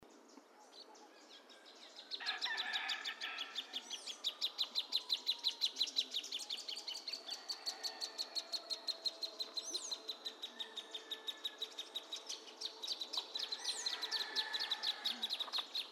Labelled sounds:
Plain Thornbird (Phacellodomus inornatus)
- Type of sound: song, long song, short song
- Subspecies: castilloi
- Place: Agua Blanca, about 10 km NE, Portuguesa, Venezuela
- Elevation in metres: 220
- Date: 2008-01-24 08:15